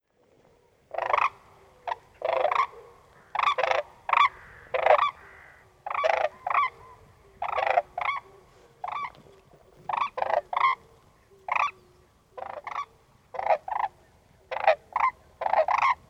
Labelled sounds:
White-naped Crane (Antigone vipio)
- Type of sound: flight call
- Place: Muraviovka Park, Russian Federation
- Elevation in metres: 120
- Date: 2016-04-16 05:12